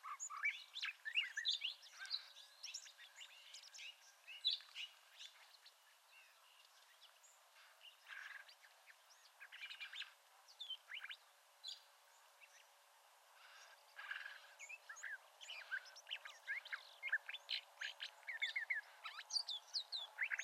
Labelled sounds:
Curve-billed Thrasher (Toxostoma curvirostre)